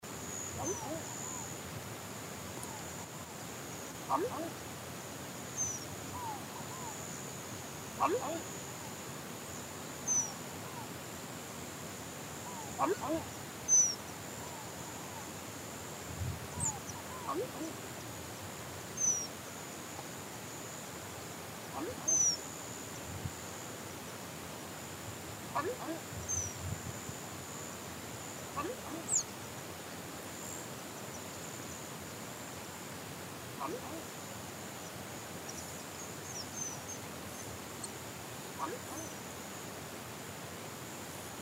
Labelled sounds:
Horned Screamer (Anhima cornuta)
- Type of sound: duet
- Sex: female, male
- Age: adult
- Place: Tapira, Minas Gerais State, Brazil
- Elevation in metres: 1100
- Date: 2014-05-08 09:00